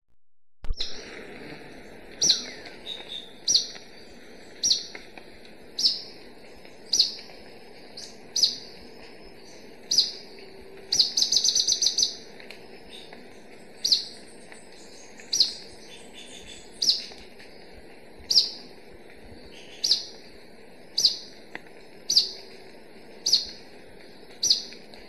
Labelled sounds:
Ornate Flycatcher (Myiotriccus ornatus)
- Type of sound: call
- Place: Distrito Metropolitano de Quito, Pichincha, Ecuador
- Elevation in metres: 1600
- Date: 2013-01-16 09:00